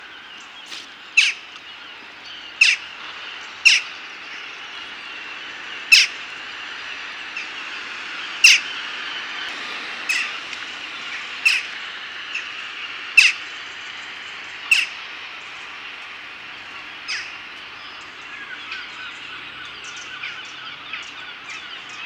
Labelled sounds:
Western Jackdaw (Coloeus monedula)
- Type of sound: call
- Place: Arrondissement de Quimper (near Douarnenez), Finistère, Bretagne, France
- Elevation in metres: 60
- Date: 2023-12-17 08:30